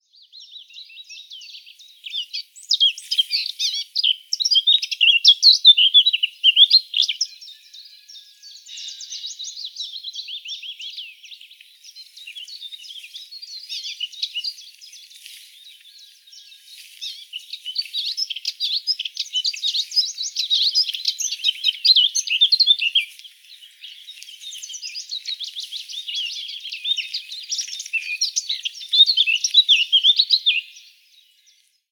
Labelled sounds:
Eurasian Blackcap (Sylvia atricapilla)
- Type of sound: song
- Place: Tull en 't Waal, Honswijkerplas (near Tull en Het Waal), Houten, Utrecht, Netherlands
- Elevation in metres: 0
- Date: 2019-04-23 09:26